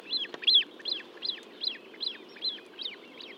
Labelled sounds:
Great Crested Grebe (Podiceps cristatus)
- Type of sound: begging call
- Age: nestling
- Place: Arrondissement d’Ath (near Bernissart), Hainaut, Wallonia, Belgium
- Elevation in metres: 20
- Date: 2023-09-04 14:00
- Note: Aged roughly about 2 weeks. HP Filter 400Hz, -24dB